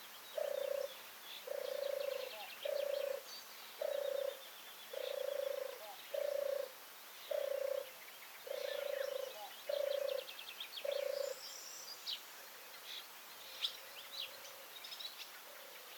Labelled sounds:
European Turtle Dove (Streptopelia turtur)
- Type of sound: song